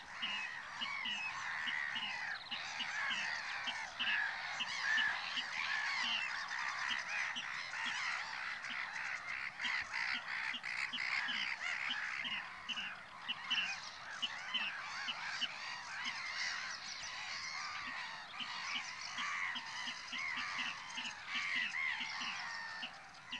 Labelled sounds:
Water Rail (Rallus aquaticus)
- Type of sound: call
- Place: Kyrkbytjärn, Falun, Sweden
- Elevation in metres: 110
- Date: 2017-06-11 00:51
- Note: Calls from the reed